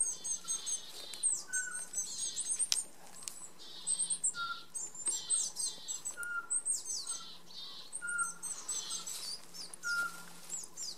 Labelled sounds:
Eurasian Pygmy Owl (Glaucidium passerinum)
- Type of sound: song
- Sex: male
- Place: Verrayes, Aosta Valley, Aosta, Italy
- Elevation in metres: 1800
- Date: 2019-03-04